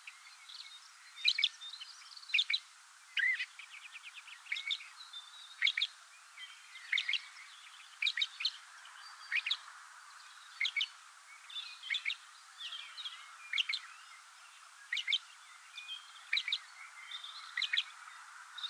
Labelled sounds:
Great Grey Shrike (Lanius excubitor)